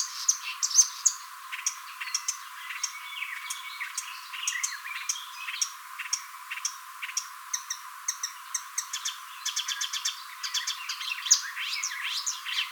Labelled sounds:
Marsh Warbler (Acrocephalus palustris)